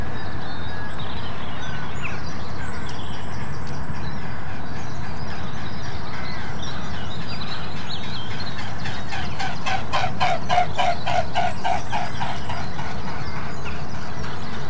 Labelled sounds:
Mute Swan (Cygnus olor)
- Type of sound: territorial display, wing clapping, wingbeats
- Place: Ireland (near Cobh), Cork, County Cork, Ireland
- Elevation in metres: 30
- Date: 2021-03-14 3:00